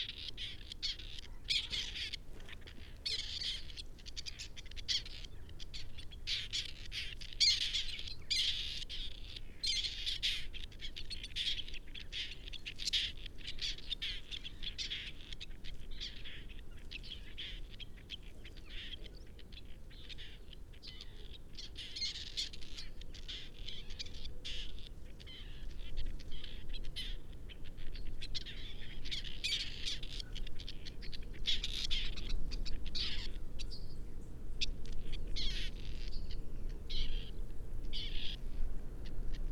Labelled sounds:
Grey Partridge (Perdix perdix)
- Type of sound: call, flight call, song
- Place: Ryedale District (near Helperthorpe), North Yorkshire, England, United Kingdom
- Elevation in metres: 80
- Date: 2015-03-15 09:02